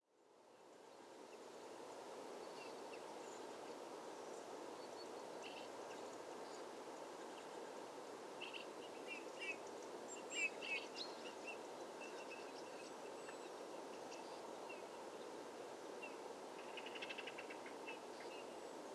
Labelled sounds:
Eurasian Bullfinch (Pyrrhula pyrrhula)
- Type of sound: flight call, nocturnal flight call
- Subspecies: pyrrhula
- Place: Landsort, Nynäshamn Municipality, Stockholms län, Sweden
- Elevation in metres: 10
- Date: 2023-11-09 09:00